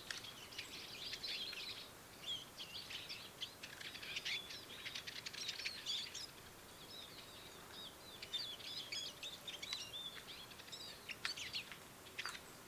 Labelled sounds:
Eurasian Siskin (Spinus spinus)
- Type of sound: call